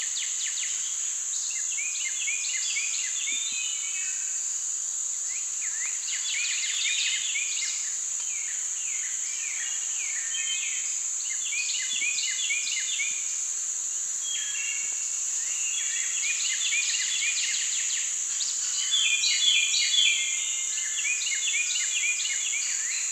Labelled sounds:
Carolina Wren (Thryothorus ludovicianus)
- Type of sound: song
- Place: Farmerville, Union Parish, Louisiana, United States
- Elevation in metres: 30
- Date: 2022-07-02 6:30